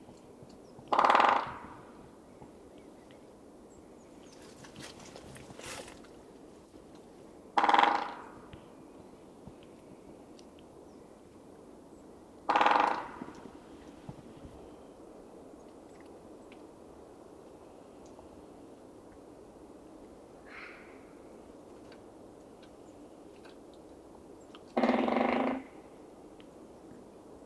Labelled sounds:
Great Spotted Woodpecker (Dendrocopos major)